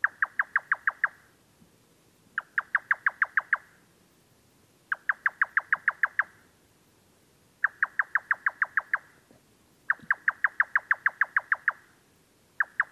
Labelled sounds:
Grey Nightjar (Caprimulgus jotaka)
- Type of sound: song